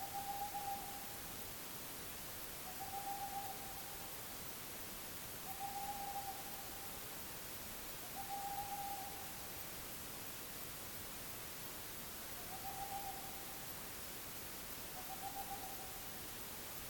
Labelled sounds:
Boreal Owl (Aegolius funereus)